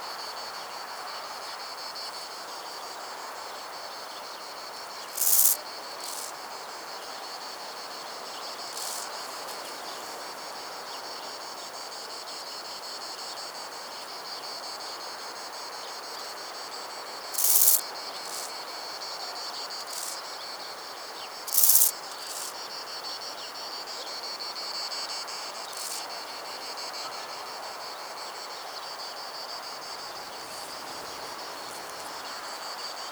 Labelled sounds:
Chorthippus jucundus
- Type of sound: calling song